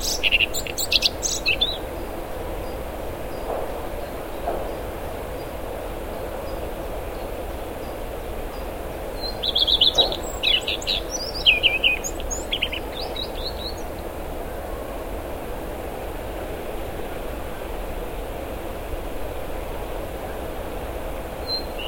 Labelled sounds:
Common Redstart (Phoenicurus phoenicurus)
- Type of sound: song